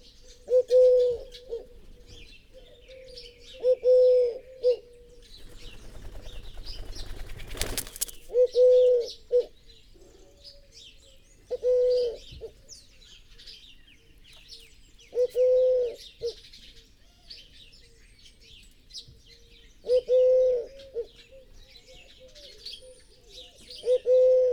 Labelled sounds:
Eurasian Collared Dove (Streptopelia decaocto)
- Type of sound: call